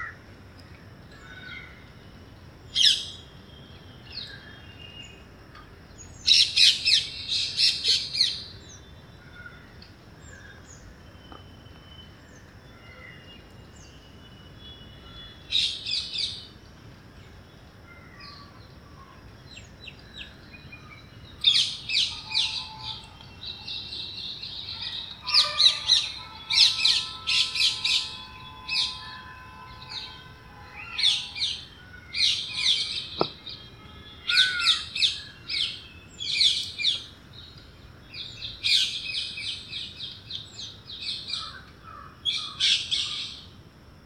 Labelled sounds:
Rose-ringed Parakeet (Psittacula krameri)
- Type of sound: call